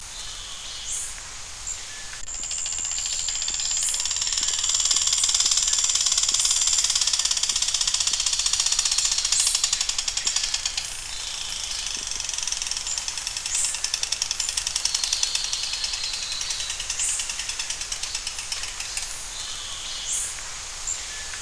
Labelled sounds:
Squirrel Cuckoo (Piaya cayana)
- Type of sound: rattle
- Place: Rio Grande area, Bolivar, Venezuela
- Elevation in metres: 100
- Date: 1994-02-14
- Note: ID certainty 100%. (Archiv. tape 7 side B track 20 seq. A)